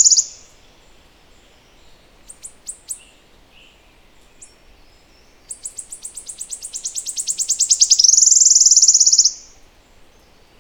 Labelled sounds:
Wood Warbler (Phylloscopus sibilatrix)
- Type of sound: song